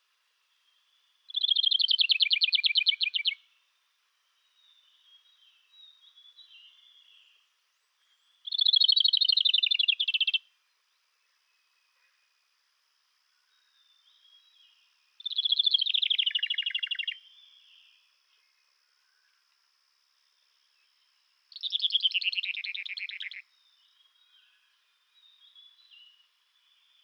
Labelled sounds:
Rufous-tailed Robin (Larvivora sibilans)
- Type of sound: song